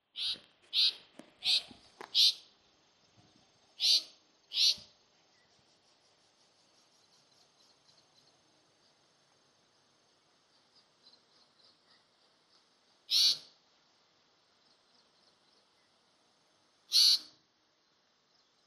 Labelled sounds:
Bay-backed Shrike (Lanius vittatus)
- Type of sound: alarm call, call
- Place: Bhusawal, Jalgaon, Maharashtra, India
- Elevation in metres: 200
- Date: 2016-09-28